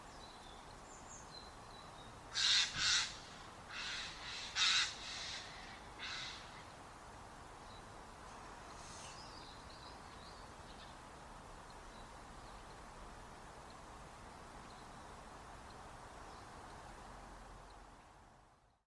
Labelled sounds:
Eurasian Jay (Garrulus glandarius)
- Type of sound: call
- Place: Colina do Sagrado Coração de Jesus, São Vicente (near Braga), Braga, Braga, Portugal
- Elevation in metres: 220
- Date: 2021-09-10 09:32